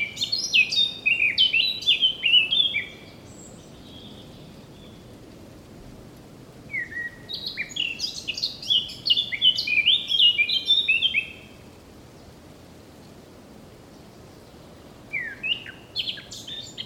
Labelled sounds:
Eurasian Blackcap (Sylvia atricapilla)
- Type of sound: song